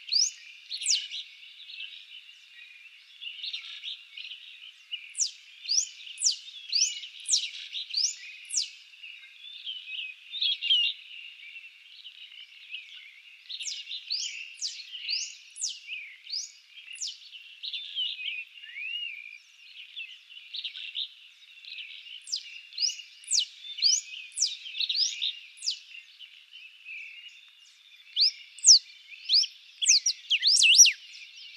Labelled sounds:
Blue-and-yellow Tanager (Rauenia bonariensis)
- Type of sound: dawn song